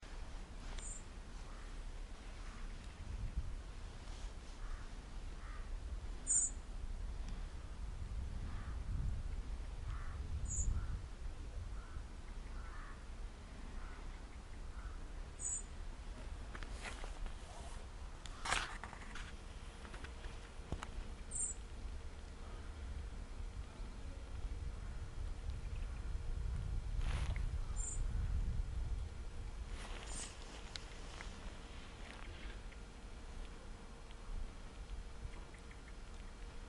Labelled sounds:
Common Blackbird (Turdus merula)
- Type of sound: alarm call, call
- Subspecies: merula
- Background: Rook (Corvus frugilegus)
- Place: Gmina Kęty (near Kęty), Powiat oświęcimski, Małopolskie, Poland
- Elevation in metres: 280
- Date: 2021-12-25 10:15